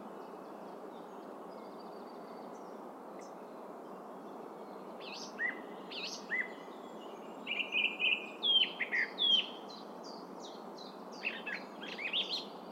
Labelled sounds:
Song Thrush (Turdus philomelos)
- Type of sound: song